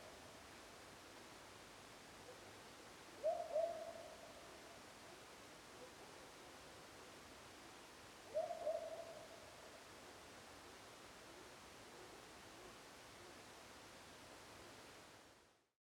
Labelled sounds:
Barking Owl (Ninox connivens)
- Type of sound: song